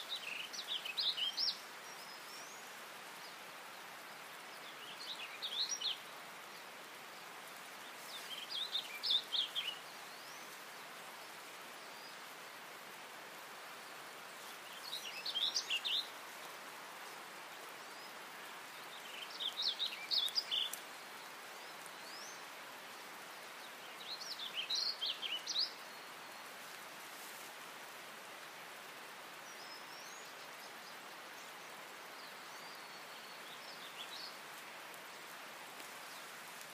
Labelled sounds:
Warbling Vireo (Vireo gilvus)
- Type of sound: song
- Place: YMCA of the Rockies, United States
- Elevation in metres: 2400
- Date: 2015-07-08 05:30